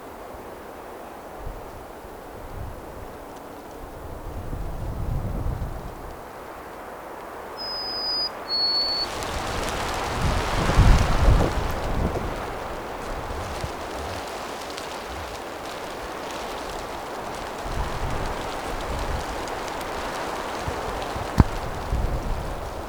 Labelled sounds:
White-throated Sparrow (Zonotrichia albicollis)
- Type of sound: song